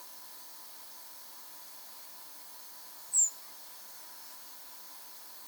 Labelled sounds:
Redwing (Turdus iliacus)
- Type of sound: aberrant, flight call, nocturnal flight call
- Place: Arnhem, Arnhem, Gelderland, Netherlands
- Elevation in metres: 10
- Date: 2019-10-29 21:59
- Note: this call is are very rare heard one. It's without modulations, but correct frequency, lenght and correct slope